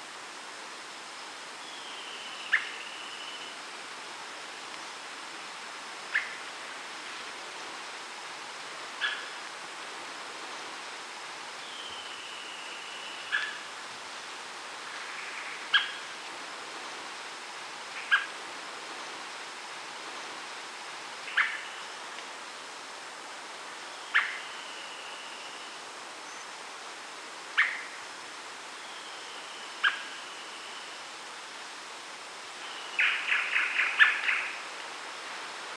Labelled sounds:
White-winged Cotinga (Xipholena atropurpurea)
- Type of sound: call